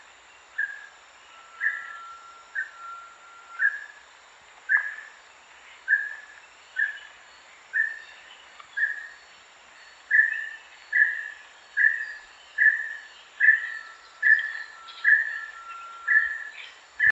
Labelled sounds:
Black-crowned Pitta (Erythropitta ussheri)
- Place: Danum Valley, Sabah, Borneo, Malaysia
- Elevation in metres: 160
- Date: 2022-09-12 06:48
- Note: Filtrado con Audacity